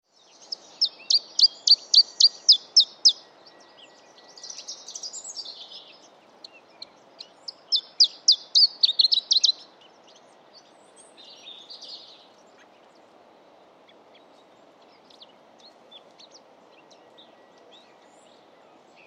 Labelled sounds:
Iberian Chiffchaff (Phylloscopus ibericus)
- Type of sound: subsong
- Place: Sisalde, Ames, A Coruña, Galicia, Spain
- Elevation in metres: 30
- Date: 2022-03-07 17:00
- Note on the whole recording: In the same place, a willow´s row near to the Sar river, a male sing the full song and several males, like this one, song different variants of subsong